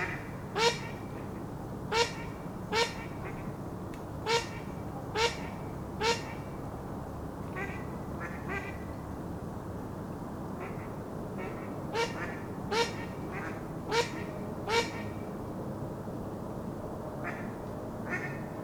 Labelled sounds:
Mallard (Anas platyrhynchos)
- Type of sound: autumn call